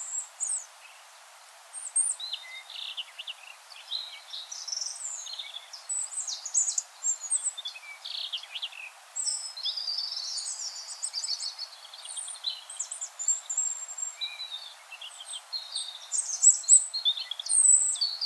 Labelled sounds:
European Robin (Erithacus rubecula)